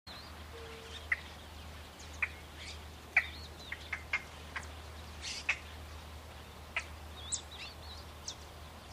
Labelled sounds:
Little Bittern (Ixobrychus minutus)
- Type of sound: call
- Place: brazo del este, sevilla, andalucía, Spain
- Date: 2015-10-10